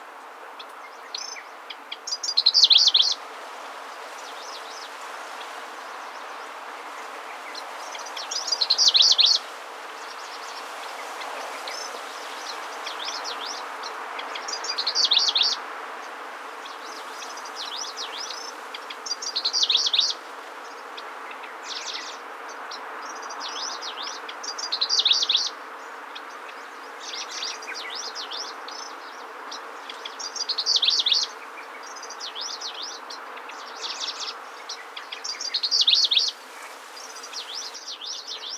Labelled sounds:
Styan's Grasshopper Warbler (Helopsaltes pleskei)
- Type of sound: song